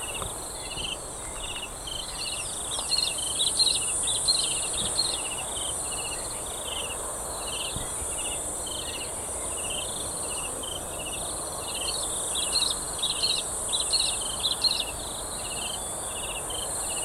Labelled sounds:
Long-billed Crombec (Sylvietta rufescens)
- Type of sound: call